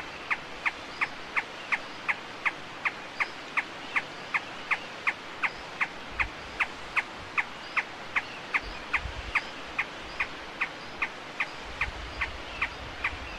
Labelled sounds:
Rufous-vented Tapaculo (Scytalopus femoralis)
- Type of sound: song